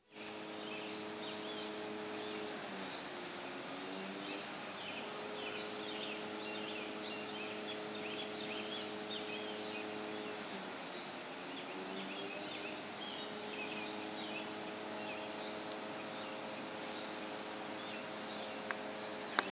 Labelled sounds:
Bananaquit (Coereba flaveola)
- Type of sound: song
- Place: Santa María, Boyacá, Colombia
- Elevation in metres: 1000
- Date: 2016-04-22 17:30